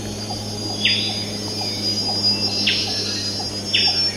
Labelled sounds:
Long-billed Spiderhunter (Arachnothera robusta)
- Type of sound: call
- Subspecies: robusta
- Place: Taman Negara, Sungai Relau, Merapoh, Pahang, Malaysia
- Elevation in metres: 180
- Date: 2014-08-02 10:00